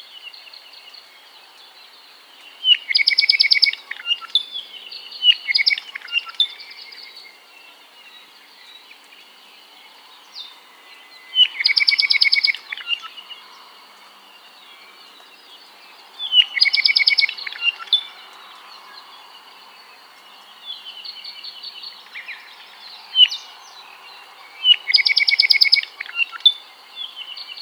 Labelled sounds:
Apapane (Himatione sanguinea)
- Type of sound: song